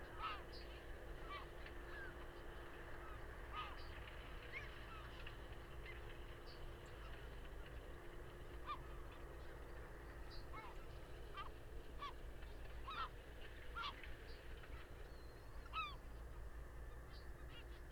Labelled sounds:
European Herring Gull (Larus argentatus)